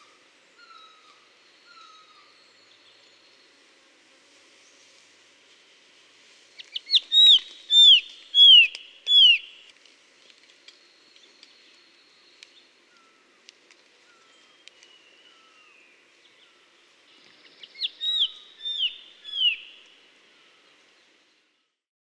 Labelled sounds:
Black-winged Cuckooshrike (Lalage melaschistos)
- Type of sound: song